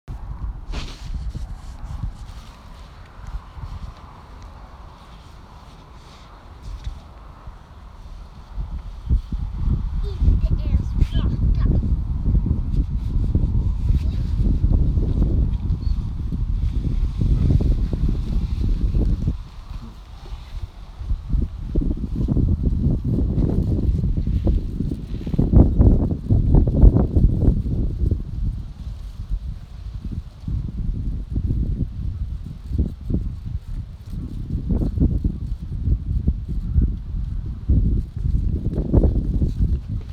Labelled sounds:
Common Chiffchaff (Phylloscopus collybita)
- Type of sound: call
- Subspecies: tristis
- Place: Hjälstaviken, Sweden
- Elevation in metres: 0
- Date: 2020-03-23 16:29
- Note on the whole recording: The birds call can you hear 15, 54, 1:26 seconds in the recording